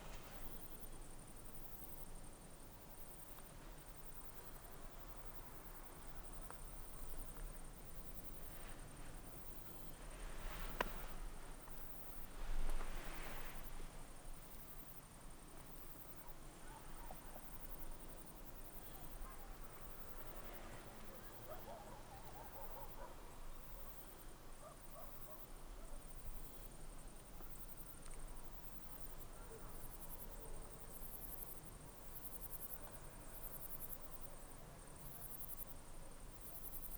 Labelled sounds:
Platycleis intermedia
- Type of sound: calling song